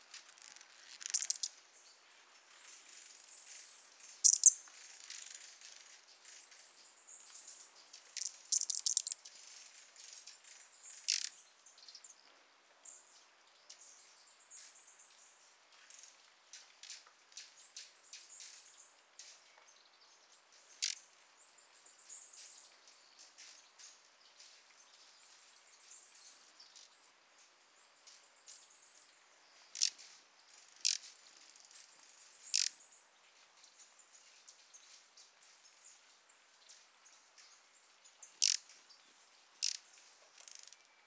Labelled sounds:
Lesser Violetear (Colibri cyanotus)
- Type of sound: call, flight call
- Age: adult
- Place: Rogitama, Cundinamarca, Colombia
- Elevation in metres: 2500
- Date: 2023-03-12 06:01